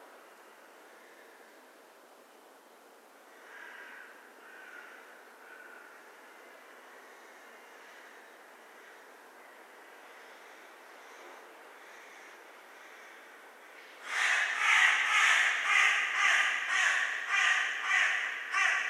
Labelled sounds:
Hooded Crow (Corvus cornix)